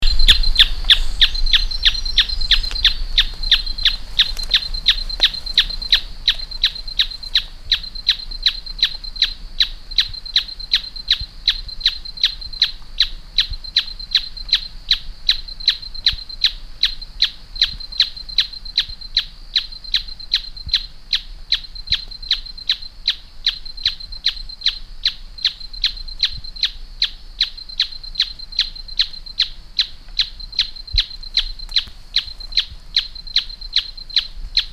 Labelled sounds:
Rock Tapaculo (Scytalopus petrophilus)
- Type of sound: song
- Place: Visconde de Mauá -- Trilha dos Paulistas x Fazenda Lajinha - Resende, Rio de Janeiro, Brazil
- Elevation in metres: 1100
- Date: 2015-02-18 08:23